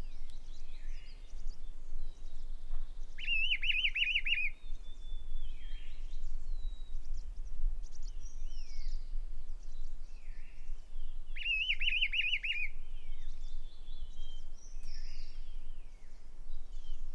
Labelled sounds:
Bar-winged Wren-Babbler (Spelaeornis troglodytoides)
- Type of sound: song